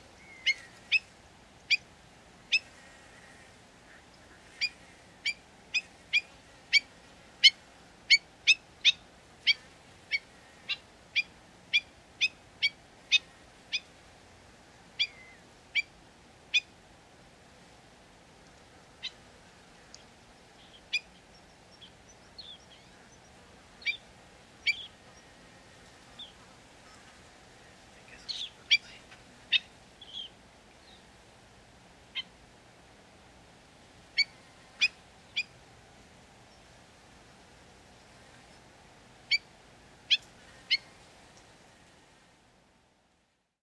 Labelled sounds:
Black-winged Stilt (Himantopus himantopus)
- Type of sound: call